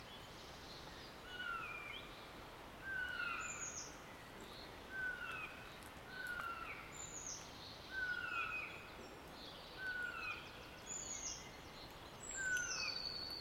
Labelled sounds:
Eurasian Jay (Garrulus glandarius)
- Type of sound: call
- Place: Vouillé, Vienne, Nouvelle-Aquitaine, France
- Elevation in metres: 140
- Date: 2018-05-05 07:00
- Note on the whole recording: Mixed forest (hardwood plot)